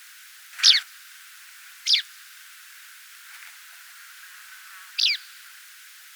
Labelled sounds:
Tawny Pipit (Anthus campestris)
- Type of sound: call
- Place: Serra de Tramuntana (near Escorca), Balearic Islands, Balearic Islands, Spain
- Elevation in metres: 1000
- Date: 2018-08-09 11:00
- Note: calls of a flushed bird